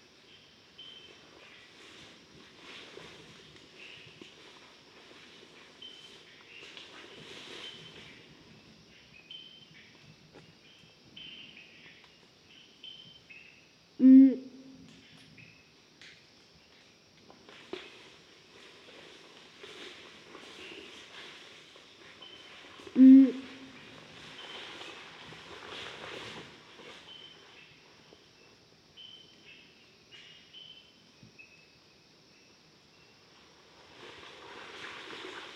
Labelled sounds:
Vermiculated Fishing Owl (Scotopelia bouvieri)
- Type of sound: song